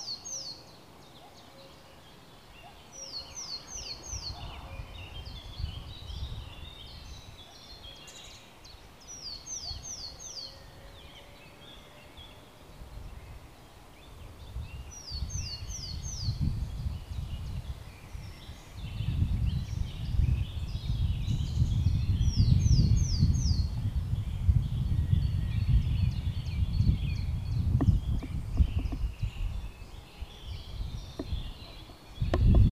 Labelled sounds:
Willow Tit (Poecile montanus)
- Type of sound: song